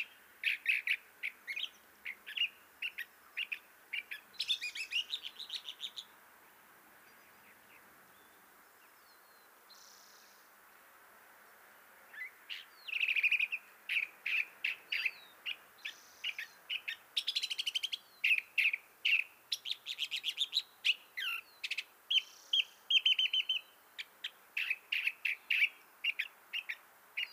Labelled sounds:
California Thrasher (Toxostoma redivivum)
- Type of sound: song